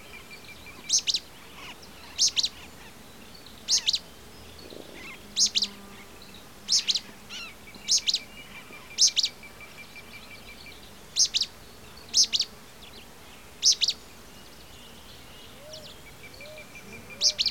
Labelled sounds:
Pale-breasted Spinetail (Synallaxis albescens)
- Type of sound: song